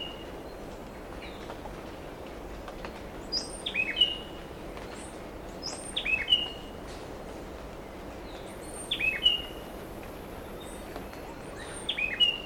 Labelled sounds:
Grey-breasted Wood Wren (Henicorhina leucophrys)